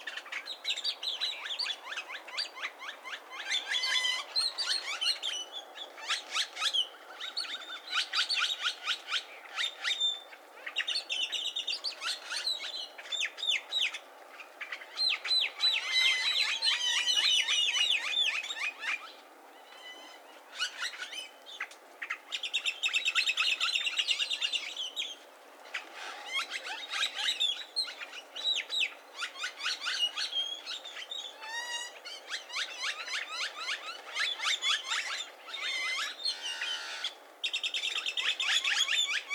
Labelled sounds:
Great-tailed Grackle (Quiscalus mexicanus)